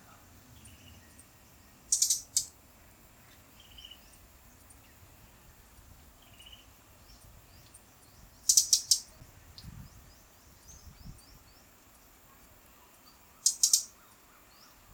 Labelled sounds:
Hainan Blue Flycatcher (Cyornis hainanus)
- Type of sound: call
- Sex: female
- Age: adult
- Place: Ko Kret (near Tambon Ko Kret), Amphoe Pak Kret, Chang Wat Nonthaburi, Thailand
- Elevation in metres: 0
- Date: 2023-12-22 12:59